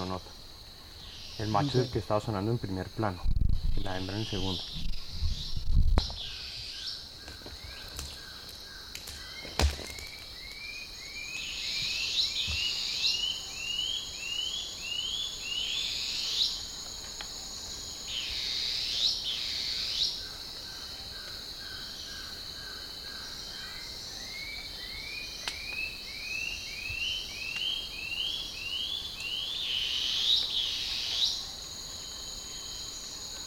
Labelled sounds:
Common Scale-backed Antbird (Willisornis poecilinotus)